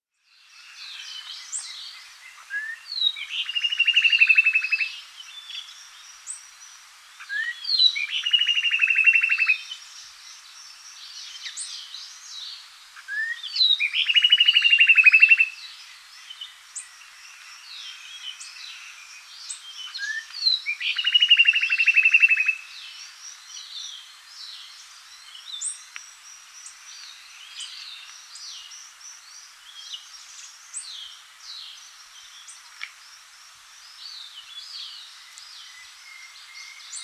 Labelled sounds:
Peruvian Wren (Cinnycerthia peruana)
- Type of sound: song
- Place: Apaya-Andamarca road, Junín, Peru
- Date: 2008-08-07 06:15
- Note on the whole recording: ID certainty 100%. (Archiv. tape 538 side A track 99 seq. A)